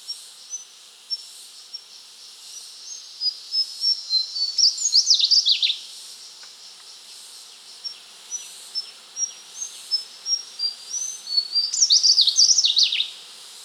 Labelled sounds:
Slaty-bellied Tesia (Tesia olivea)
- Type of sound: song